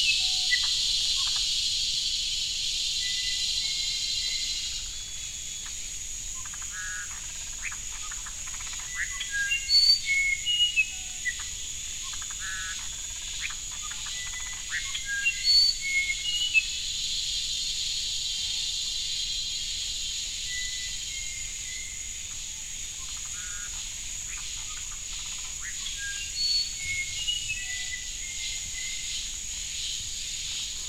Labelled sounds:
Musician Wren (Cyphorhinus arada)
- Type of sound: song